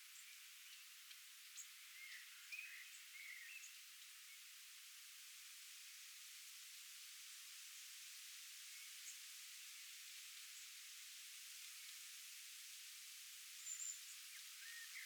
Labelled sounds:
Long-tailed Tit (Aegithalos caudatus)
- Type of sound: call